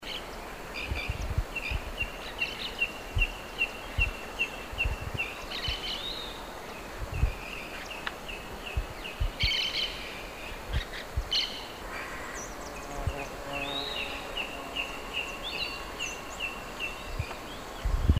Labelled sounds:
Bamboo Antshrike (Cymbilaimus sanctaemariae)
- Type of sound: song
- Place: Rio Purus, state of Acre, Brazil
- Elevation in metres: 70
- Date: 2007-08-23 08:00